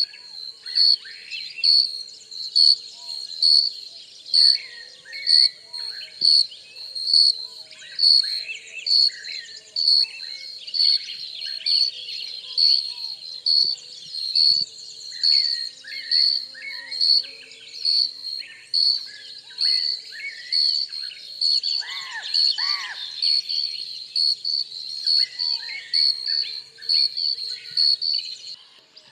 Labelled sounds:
Rufous-backed Thrush (Turdus rufopalliatus)
- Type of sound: song